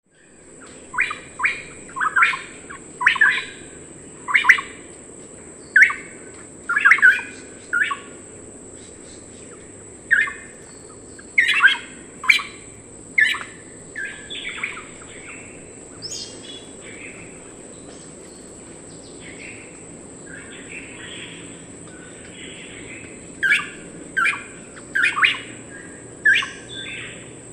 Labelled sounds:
Polynesian Wattled Honeyeater (Foulehaio carunculatus)
- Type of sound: call, song
- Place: Upolu, Vailima, Villa Vailima, Western Samoa
- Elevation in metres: 190
- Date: 2012-07-13 13:35
- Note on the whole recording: Same individuals as XC 110480. Birds foraging in flowering palm tree. -used:no